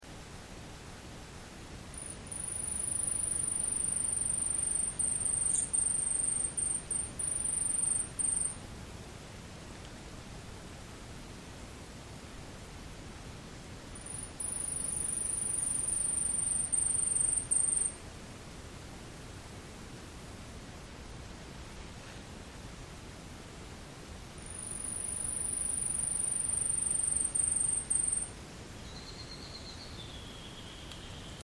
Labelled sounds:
Gilded Sapphire (Hylocharis chrysura)
- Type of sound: song
- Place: PARNA da Lagoa do Peixe, Tavares, Rio Grande do Sul, Brazil
- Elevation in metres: 0
- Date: 2011-09-21 08:00